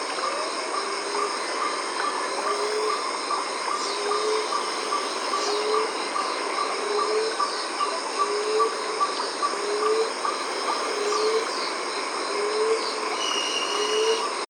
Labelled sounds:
White-breasted Waterhen (Amaurornis phoenicurus)
- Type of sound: song